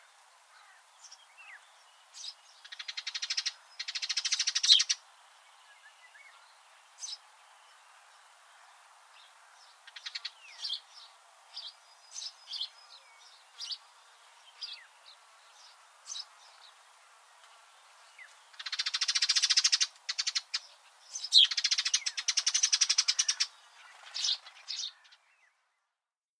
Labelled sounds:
Eurasian Tree Sparrow (Passer montanus)
- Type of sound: call